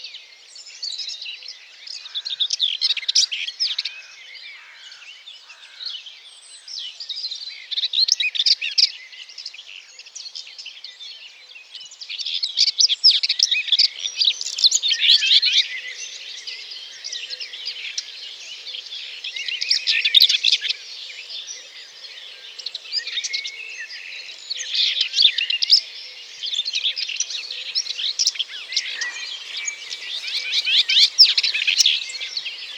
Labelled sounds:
Common Whitethroat (Curruca communis)
- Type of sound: song